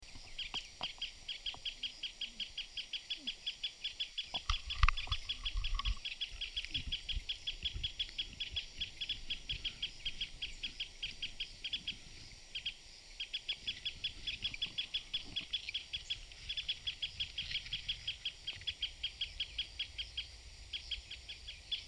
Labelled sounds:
Rusty-backed Antwren (Formicivora rufa)
- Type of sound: song
- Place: Três Lagoas, Mato Grosso do Sul, Brazil
- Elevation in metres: 320
- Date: 2012-02-17 06:30